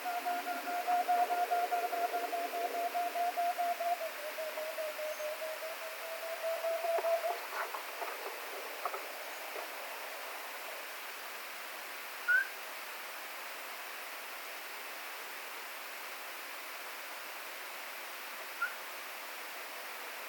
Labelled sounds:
Boreal Owl (Aegolius funereus)